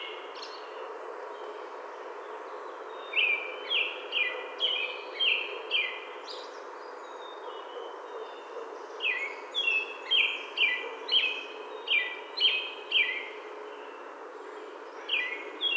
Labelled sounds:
American Robin (Turdus migratorius)
- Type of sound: song
- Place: Pacific Spirit Regional Park, British Columbia, Canada
- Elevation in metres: 80
- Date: 2019-03-21 05:30
- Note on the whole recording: Applied high pass filter (1000 Hz/6dB & 400 Hz/36dB)